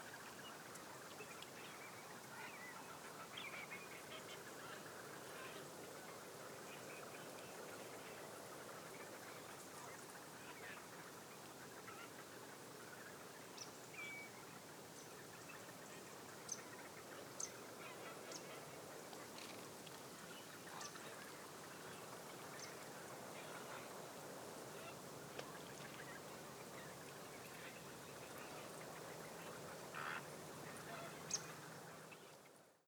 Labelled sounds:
Pied Kingfisher (Ceryle rudis)
- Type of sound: call